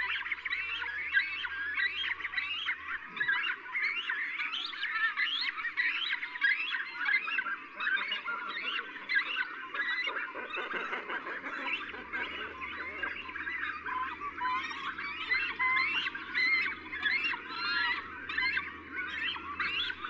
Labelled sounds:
Great Cormorant (Phalacrocorax carbo)